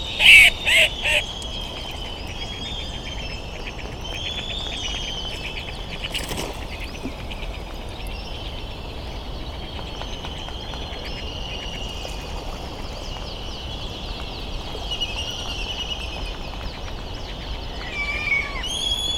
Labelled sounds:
Laysan Duck (Anas laysanensis)
- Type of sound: call